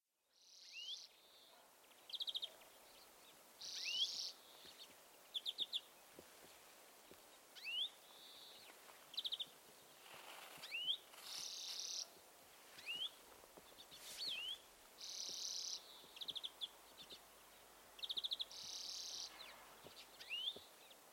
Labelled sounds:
Arctic Redpoll (Acanthis hornemanni)
- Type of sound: call, flight call, song
- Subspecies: exilipes
- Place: Vestre Jakobselv, Vadsø, Finnmark, Norway
- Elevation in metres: 30
- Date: 2018-03-31 08:30
- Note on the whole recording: Birds at feeding station and calling loudly from tops of low birch trees nearby. High pass filter applied